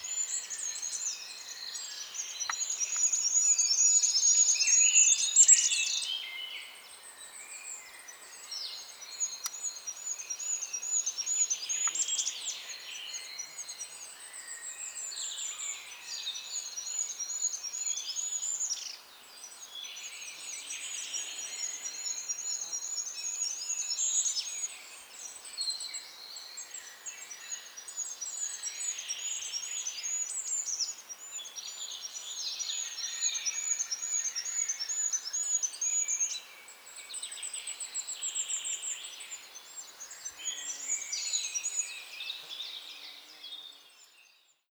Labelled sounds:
Goldcrest (Regulus regulus)
- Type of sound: song